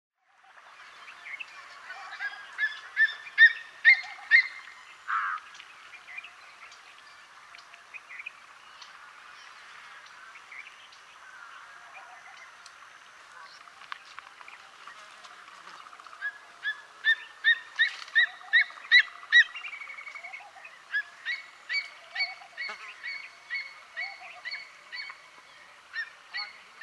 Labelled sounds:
Greater Spotted Eagle (Clanga clanga)
- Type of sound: call
- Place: Keoladeo National Park, Bharatpur, Rajasthan, India
- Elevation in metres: 170
- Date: 2019-02-19 13:00